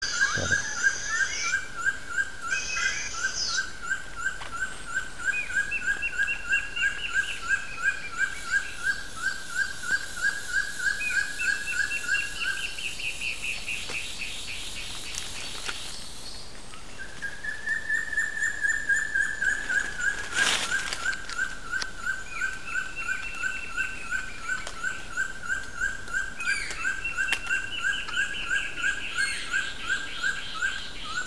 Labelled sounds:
Buff-throated Woodcreeper (Xiphorhynchus guttatus)
- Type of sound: call
- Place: Estrada da Mineradora Sinop, Mato Grosso, Brazil
- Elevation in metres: 320
- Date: 2018-08-11 10:10
- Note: Is it a Micrastur? it flew between the crowns, very skittish